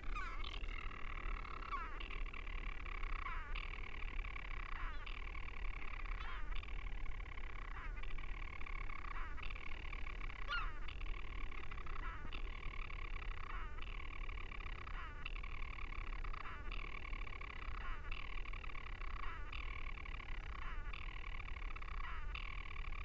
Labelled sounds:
European Storm Petrel (Hydrobates pelagicus)
- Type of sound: song